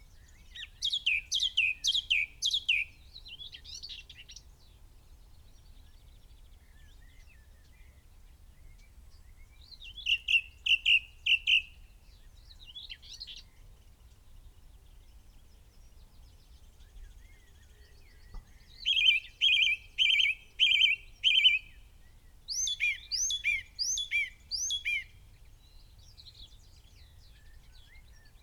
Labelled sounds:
Song Thrush (Turdus philomelos)
- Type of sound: song